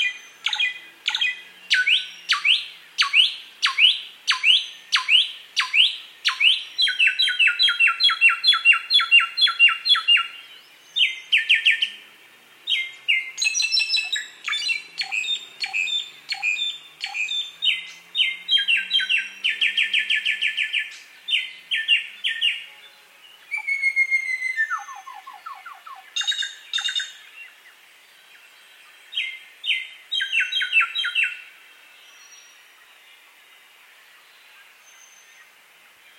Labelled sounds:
Bare-throated Whistler (Pachycephala nudigula)
- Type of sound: song